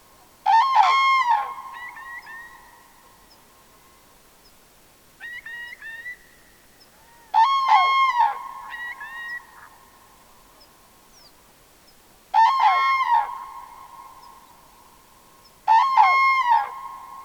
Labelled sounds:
Common Crane (Grus grus)